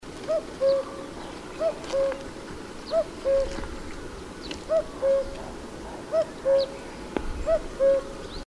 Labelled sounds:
Common Cuckoo (Cuculus canorus)
- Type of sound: call
- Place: pangot uttarakhand, India
- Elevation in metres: 2000
- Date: 2012-05-21